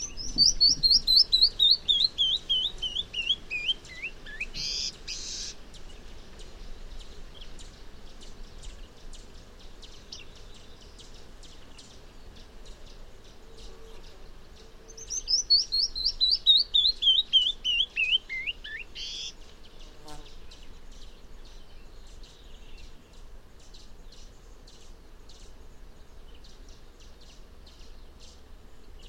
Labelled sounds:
Canyon Wren (Catherpes mexicanus)
- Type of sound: song
- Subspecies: mexicanus
- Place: Aquila, Veracruz, Mexico
- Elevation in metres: 2100
- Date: 2015-08-02 08:00